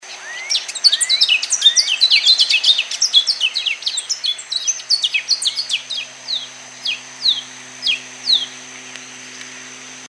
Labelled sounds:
Orinoco Saltator (Saltator orenocensis)
- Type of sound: song
- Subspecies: orenocensis
- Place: Bruzual, Apure, Venezuela
- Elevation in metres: 90
- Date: 2006-08-03 16:00
- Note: Duet from a pair